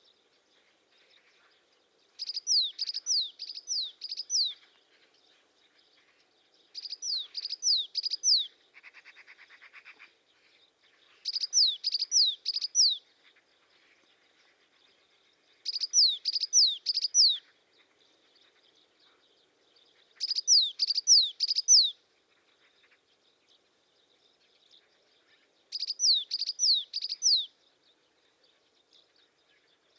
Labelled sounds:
Azure Tit (Cyanistes cyanus)
- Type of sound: song